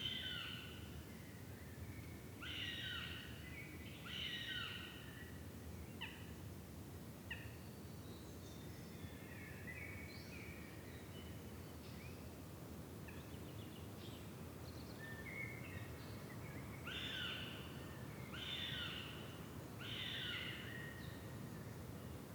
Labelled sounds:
Northern Goshawk (Accipiter gentilis)